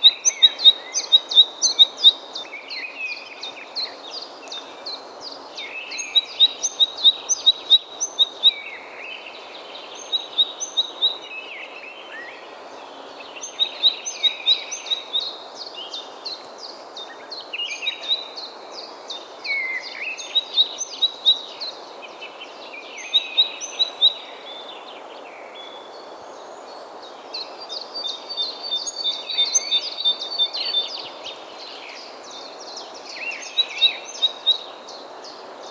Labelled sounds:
Great Tit (Parus major)
- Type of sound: call